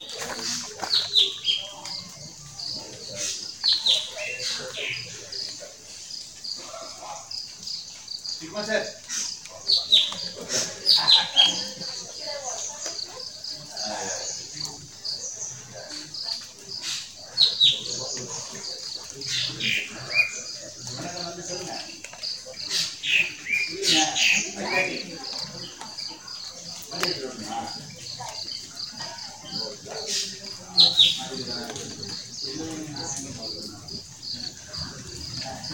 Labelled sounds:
Golden-fronted Leafbird (Chloropsis aurifrons)
- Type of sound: aberrant, call, song
- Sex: male
- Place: Bengaluru, Ramanagara, Karnataka, India
- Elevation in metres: 850
- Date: 2021-10-20 16:30